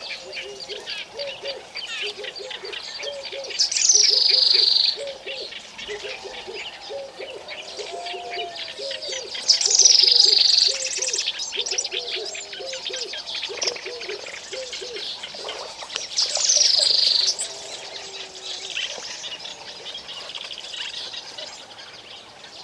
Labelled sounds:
Namaqua Warbler (Phragmacia substriata)
- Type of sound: song